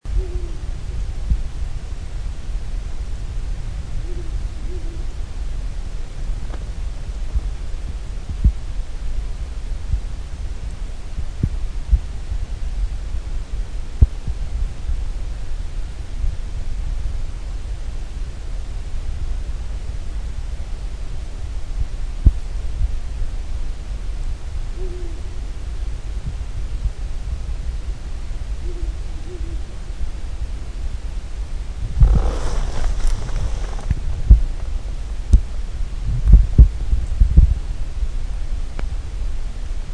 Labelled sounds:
Ural Owl (Strix uralensis)
- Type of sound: call, song
- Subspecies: uralensis
- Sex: male
- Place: Shatursky District, Moskovskaya oblast, Russian Federation
- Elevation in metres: 150
- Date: 2012-04-29 23:30